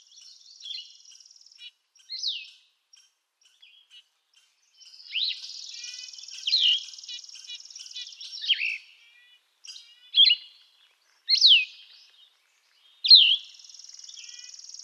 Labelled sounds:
Cassin's Vireo (Vireo cassinii)